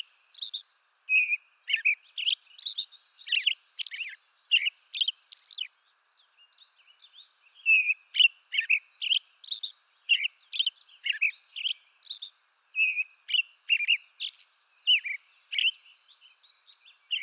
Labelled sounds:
American Robin (Turdus migratorius)
- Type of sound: song